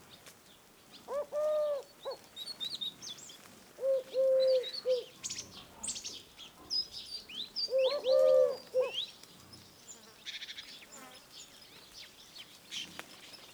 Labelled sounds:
Eurasian Collared Dove (Streptopelia decaocto)